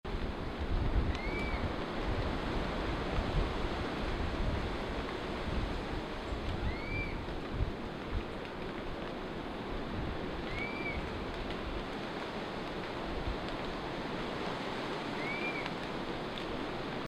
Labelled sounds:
Dusky-capped Flycatcher (Myiarchus tuberculifer)
- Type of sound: call
- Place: Francisco Pavon, Granada, Nicaragua
- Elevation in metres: 800
- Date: 2013-11-19 12:00
- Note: I filmed a short video in the cloud forest at the peak of the Mombacho volcano at Nicaragua. The rainforest at the summit also contained a dwarf forest. Audio was extracted from the video. The Switch app was the tool I used. The audio was not modified. There are only two small cloud forests left in Nicaragua. I'm interested in the lone call in the audio. Thank you to Niels Krabbe for doing the ID for me. Stay safe during the coronavirus pandemic! Larry at Hazelton, BC, Canada